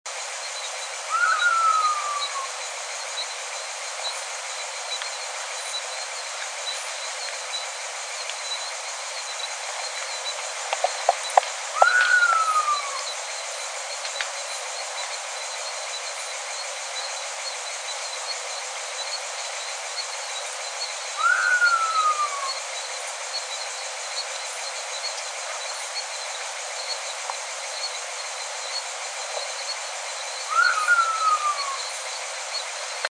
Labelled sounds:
Hodgson's Frogmouth (Batrachostomus hodgsoni)
- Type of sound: song
- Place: Kanpetlet, Mindat, Chin State, Myanmar
- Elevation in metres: 2130
- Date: 2018-04-05 20:30